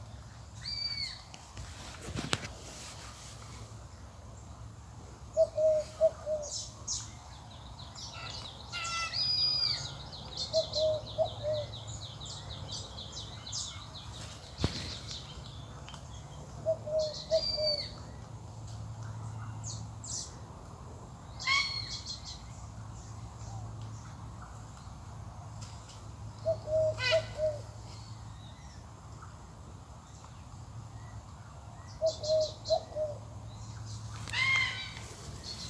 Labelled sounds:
Red-tailed Black Cockatoo (Calyptorhynchus banksii)
- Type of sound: call